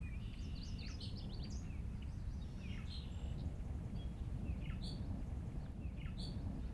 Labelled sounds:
Grey Catbird (Dumetella carolinensis)
- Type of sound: call
- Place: Oyster Bay, Nassau, New York, United States
- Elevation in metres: 10
- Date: 2013-06-28 18:00
- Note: Bird on a tree